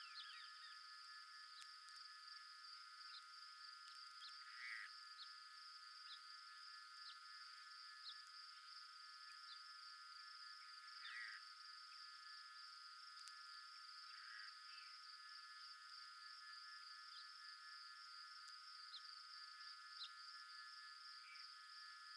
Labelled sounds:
Cassin's Kingbird (Tyrannus vociferans)
- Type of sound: song